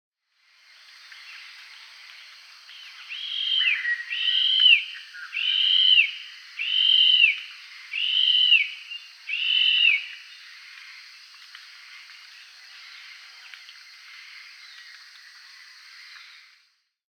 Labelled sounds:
Varied Triller (Lalage leucomela)
- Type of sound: song
- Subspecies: leucomela
- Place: Julatten, Mareeba Shire, Queensland, Australia
- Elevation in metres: 440
- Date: 2020-01-13 17:00